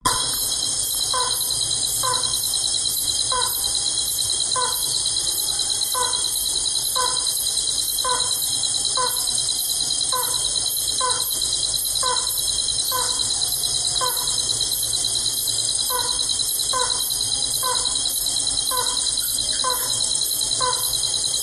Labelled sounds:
Slaty-legged Crake (Rallina eurizonoides)
- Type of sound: drumming, subsong
- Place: badureliya western province, Sri Lanka
- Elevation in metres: 30
- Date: 2020-04-12 07:30